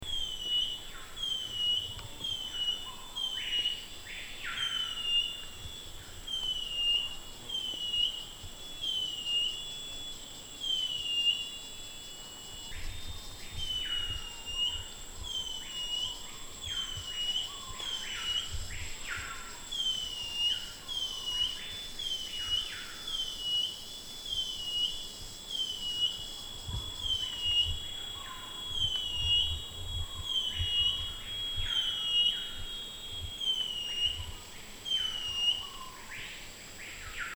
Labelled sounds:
Cinereous Mourner (Laniocera hypopyrra)
- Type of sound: song
- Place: Colniza, Mato Grosso, Brazil
- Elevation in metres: 100
- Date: 2016-07-08 17:00